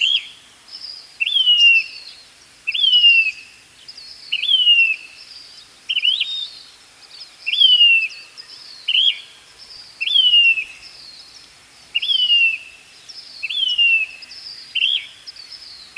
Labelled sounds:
Say's Phoebe (Sayornis saya)
- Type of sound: song